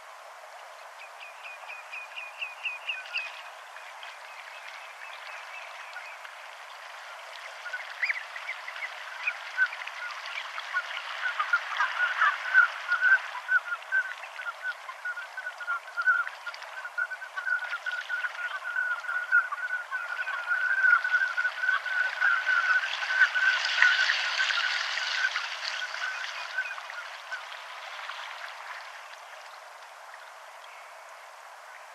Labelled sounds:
Common Scoter (Melanitta nigra)